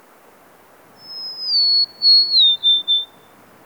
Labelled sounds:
Golden-crowned Sparrow (Zonotrichia atricapilla)
- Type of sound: song
- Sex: male
- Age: adult
- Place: Atigun Pass, Dalton Highway, North Slope Borough, Alaska, United States
- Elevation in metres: 1400
- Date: 2021-06-22 07:30